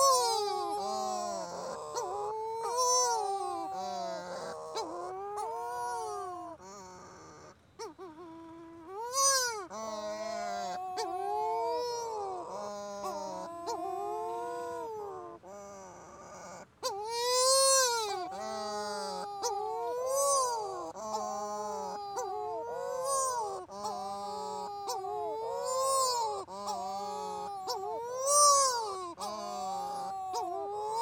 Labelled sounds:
Wedge-tailed Shearwater (Ardenna pacifica)
- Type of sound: call